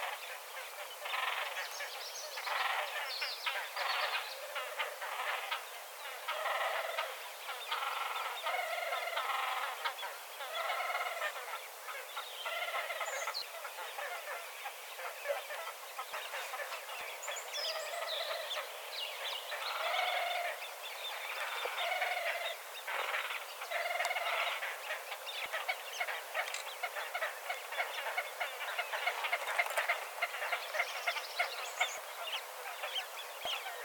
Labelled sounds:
Great Crested Grebe (Podiceps cristatus)